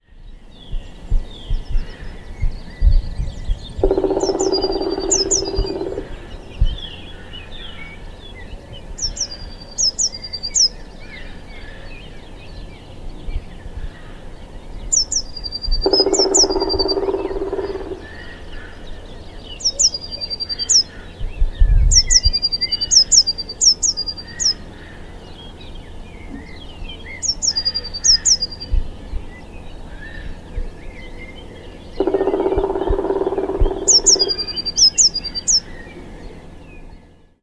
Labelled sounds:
Black Woodpecker (Dryocopus martius)
- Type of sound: drumming
- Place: Arrondissement de Pontivy (near Saint-Aignan), Morbihan, Brittany, France
- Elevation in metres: 190
- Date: 2022-04-03 10:30